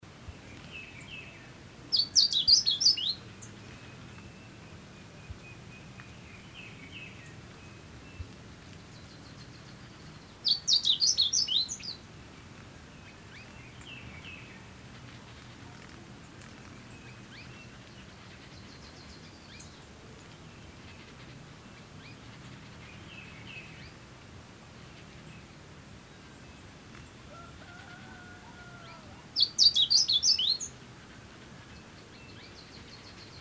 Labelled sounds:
Ecuadorian Seedeater (Amaurospiza aequatorialis)
- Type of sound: song
- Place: Azuay: upper Yunguilla Valley, Ecuador
- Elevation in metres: 1650
- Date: 2005-03-13 08:43